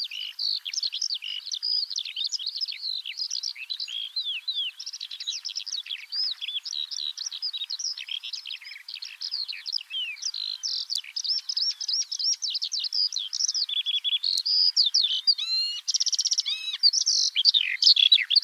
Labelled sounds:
Eurasian Skylark (Alauda arvensis)
- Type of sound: song